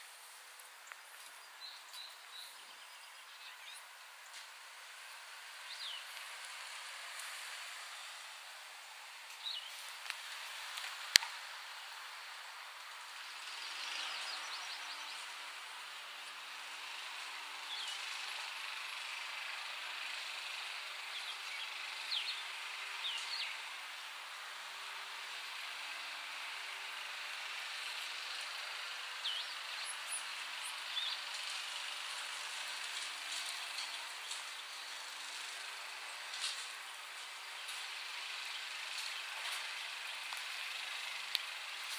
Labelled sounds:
Blue-headed Vireo (Vireo solitarius)
- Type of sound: song
- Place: Dover, Kent County, Delaware, United States
- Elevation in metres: 10
- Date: 2016-04-19 16:00
- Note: Migrant singing in tree. Filtered wind and lawn mower noise, but the call is still rather faint